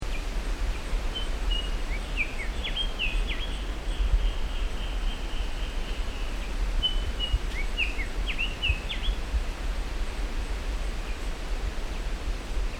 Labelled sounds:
Grey Whistler (Pachycephala simplex)
- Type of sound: song
- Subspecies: peninsulae
- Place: Iron Range National Park, QLD, Australia
- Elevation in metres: 100